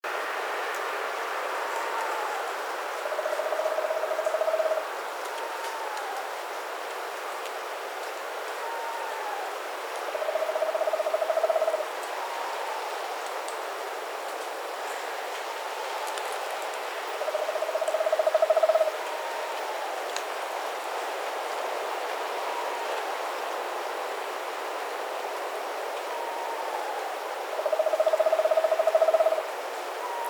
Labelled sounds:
Eastern Screech Owl (Megascops asio)
- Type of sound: trill, whinny
- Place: Indian River Shores, A1A, Indian River County, Florida, United States
- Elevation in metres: 0
- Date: 2017-03-12 03:30